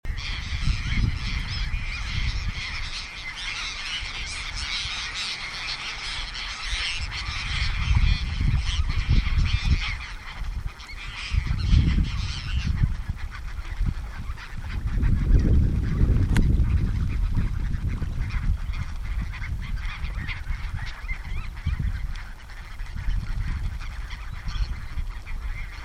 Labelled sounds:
Bonaparte's Gull (Chroicocephalus philadelphia)
- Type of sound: call
- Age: adult
- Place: Mecca, Riverside County, California, United States
- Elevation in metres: -70
- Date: 2020-01-01 11:30
- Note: There is currently close to 1000 Bonaparte's Gulls at this location at the Salton Sea. The little harbor must have more fresh water as many birds come in to the harbor to bathe and drink. There was about 100 BOGUs in the harbor at all times, but groups went out to sea to gather in groups about 30 meters off shore. As the birds flushed for whatever reason it would get loud with their calls; yet then they would get suddenly quiet as well